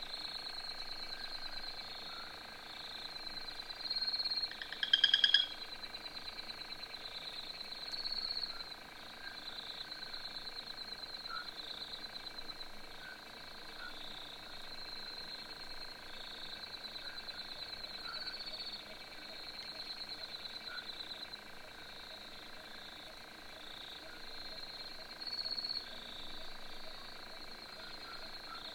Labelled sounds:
Rufous-cheeked Nightjar (Caprimulgus rufigena)
- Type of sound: call